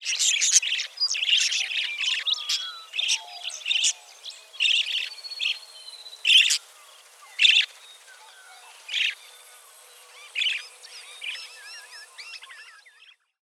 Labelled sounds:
Budgerigar (Melopsittacus undulatus)
- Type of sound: call
- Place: Yathong Nature Reserve, Eastern Boundary, New South Wales, Australia
- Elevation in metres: 190
- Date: 2021-10-05 09:00